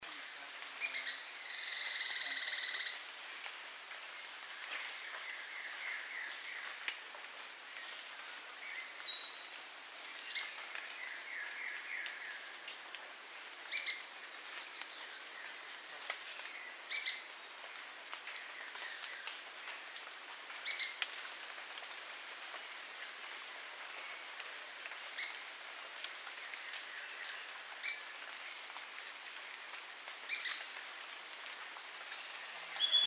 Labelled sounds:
White-throated Spadebill (Platyrinchus mystaceus)
- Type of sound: call, song
- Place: Serra de Baturité, Ceará, Brazil
- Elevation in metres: 800
- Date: 2013-01-15 06:00
- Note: Natural song and calls from an unseen bird in understory of humid montane forest